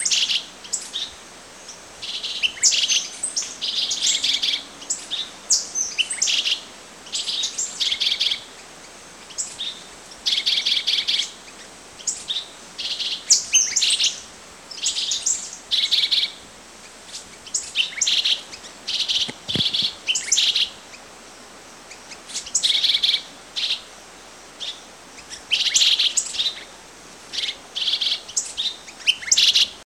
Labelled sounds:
Olive-backed Euphonia (Euphonia gouldi)
- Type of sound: song